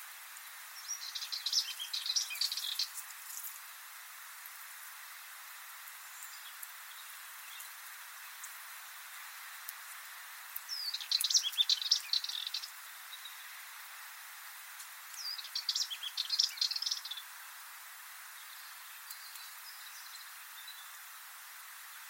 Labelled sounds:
Sardinian Warbler (Curruca melanocephala)
- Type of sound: song
- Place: Pinhal da Gelfa (near Vila Praia de Âncora), Caminha, Viana do Castelo, Portugal
- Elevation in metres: 10
- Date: 2021-06-18 19:50